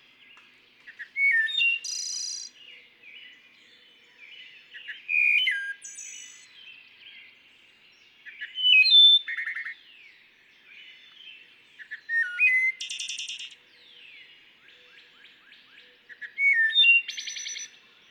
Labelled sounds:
Wood Thrush (Hylocichla mustelina)
- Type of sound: dawn song